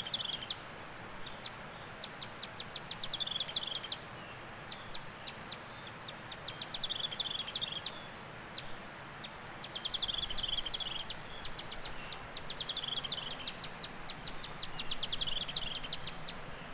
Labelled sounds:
Buff-winged Cinclodes (Cinclodes fuscus)
- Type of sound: song